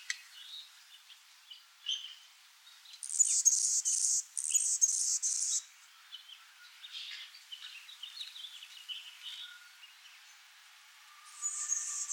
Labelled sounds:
Anna's Hummingbird (Calypte anna)
- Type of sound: song